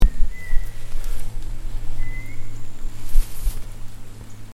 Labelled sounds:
Yellow-backed Oriole (Icterus chrysater)
- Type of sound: song
- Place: Santa Fé de Antioquia, Antioquia, Colombia
- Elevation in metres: 650
- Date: 2017-06-27 07:30
- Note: Male singing alone in canopy of evergreen forest. Recording distance was 40 meters or more. Cut was amplified